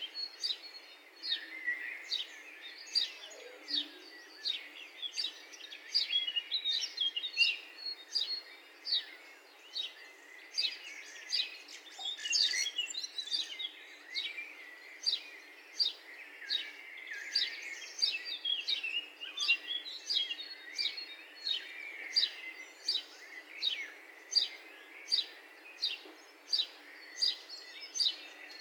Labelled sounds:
House Sparrow (Passer domesticus)